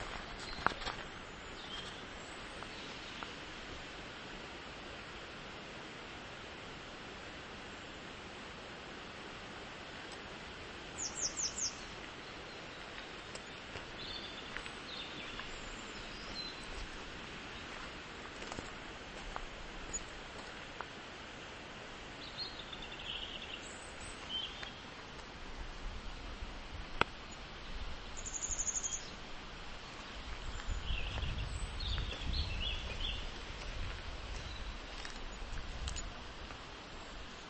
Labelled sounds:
Grey Wagtail (Motacilla cinerea)
- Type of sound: song
- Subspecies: cinerea
- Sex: male
- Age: adult
- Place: Gmina Andrychów (near Rzyki), Powiat wadowicki, Małopolskie, Poland
- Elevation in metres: 600
- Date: 2021-06-03 10:30
- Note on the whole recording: mountainous forest near stream